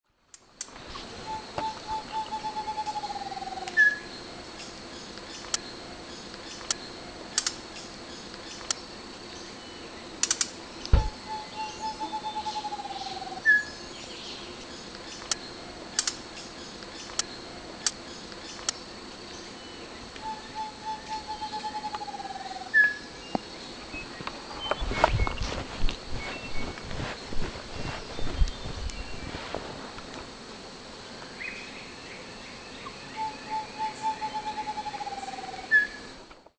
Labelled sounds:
Rufous-and-white Wren (Thryophilus rufalbus)
- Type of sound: call, song
- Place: Reserva de Vida Silvestre El Armado, Olancho, Honduras
- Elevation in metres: 1900
- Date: 2013-05-08 15:30